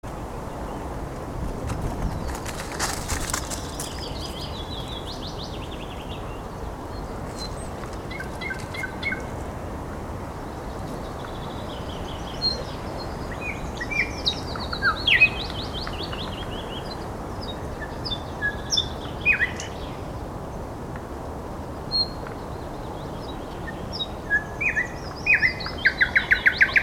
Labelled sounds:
Thrush Nightingale (Luscinia luscinia)
- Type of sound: call, song
- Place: Cheboksary, Gorod Cheboksary, Chuvashia Republic, Russian Federation
- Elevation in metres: 120
- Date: 2021-05-07 13:00